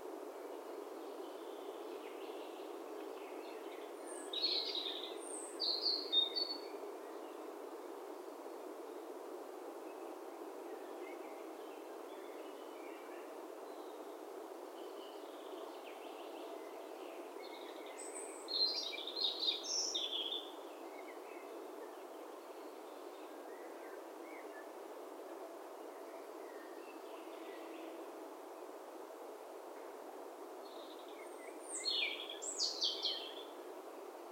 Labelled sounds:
European Robin (Erithacus rubecula)
- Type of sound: song